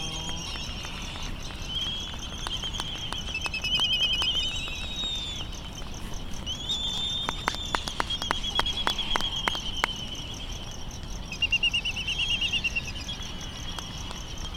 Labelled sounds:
Laysan Albatross (Phoebastria immutabilis)